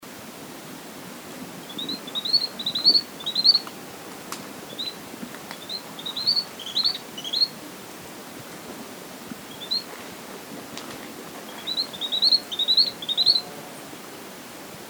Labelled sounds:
Mouse-colored Thistletail (Asthenes griseomurina)
- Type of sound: double-trill
- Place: Loja: Acacana, Ecuador
- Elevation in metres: 3250
- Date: 2023-10-31 09:35
- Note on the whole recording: Stunted humid forest. Probably same individual as in recording made 3 minutes earlier